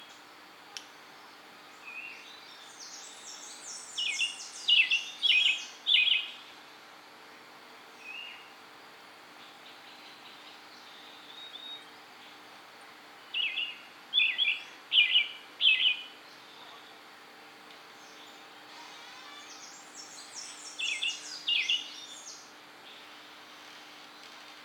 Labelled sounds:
Black-billed Thrush (Turdus ignobilis)
- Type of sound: call, song
- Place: Cobija, Nicolas Suarez, Pando Department, Bolivia
- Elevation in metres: 220
- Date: 2021-10-18 17:34
- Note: in hotel garden